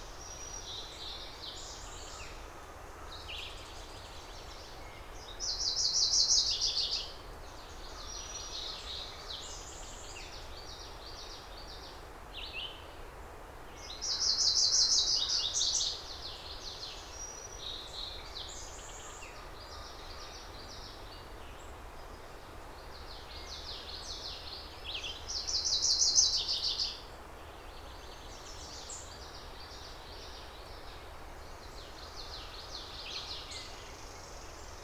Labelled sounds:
MacGillivray's Warbler (Geothlypis tolmiei)
- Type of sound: song